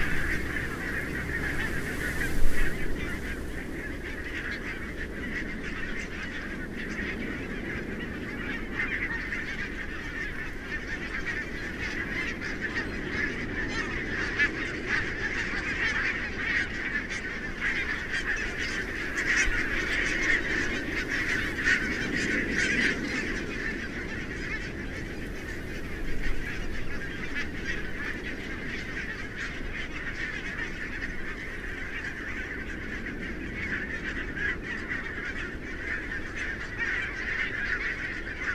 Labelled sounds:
Barnacle Goose (Branta leucopsis)